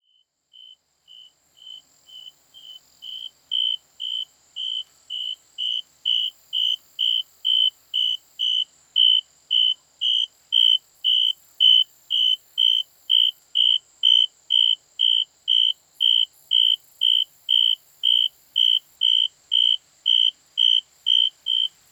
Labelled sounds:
Oecanthus euryelytra
- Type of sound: calling song
- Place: Jiuduansha Wetland National Nature Reserve, Shanghai, China
- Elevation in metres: 0
- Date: 2023-09-06 22:42